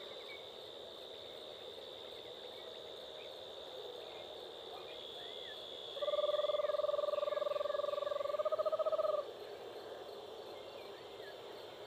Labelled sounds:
Eastern Screech Owl (Megascops asio)
- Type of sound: song